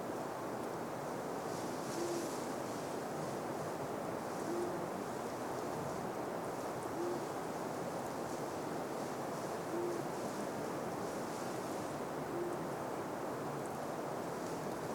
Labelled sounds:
Long-eared Owl (Asio otus)
- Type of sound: song